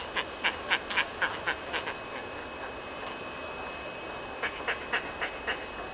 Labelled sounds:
Boat-billed Heron (Cochlearius cochlearius)
- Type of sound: call
- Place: UJAT Las Puertas, Centro, Tabasco, Mexico
- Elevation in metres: 10
- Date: 2023-11-17 07:50